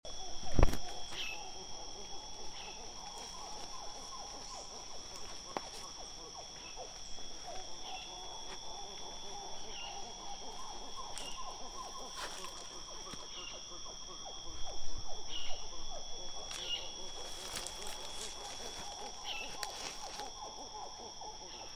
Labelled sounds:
Scarlet-shouldered Parrotlet (Touit huetii)
- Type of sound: flight call
- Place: Inírida, Guainía, Colombia
- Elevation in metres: 110
- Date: 2017-02-15 08:30
- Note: Flock of c. 10 initially flew over white-sand forest, then returned, flying around in wide circles in response to playback